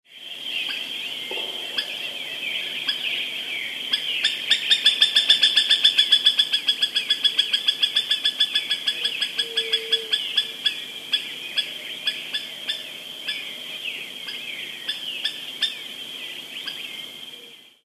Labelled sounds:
Slaty-breasted Wood Rail (Aramides saracura)
- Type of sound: song
- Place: Montecarlo, Misiones, Argentina
- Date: 1999-11-15